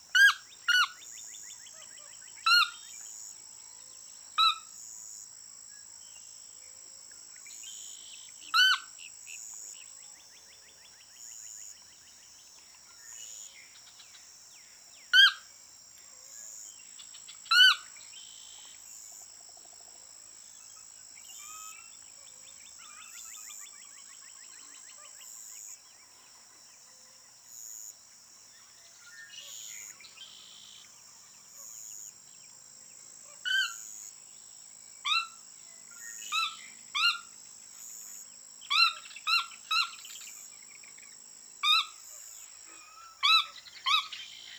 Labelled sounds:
Sora (Porzana carolina)
- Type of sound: call